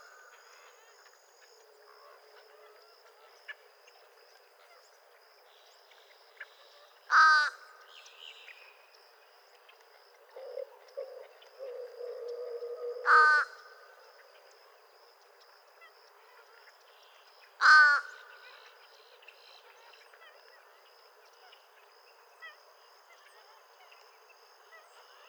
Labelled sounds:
Fish Crow (Corvus ossifragus)
- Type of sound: call